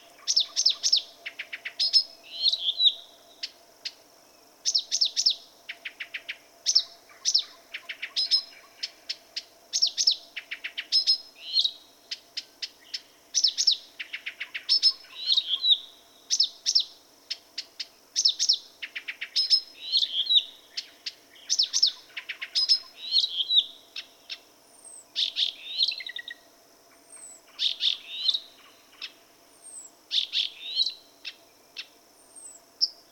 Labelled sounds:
Blyth's Reed Warbler (Acrocephalus dumetorum)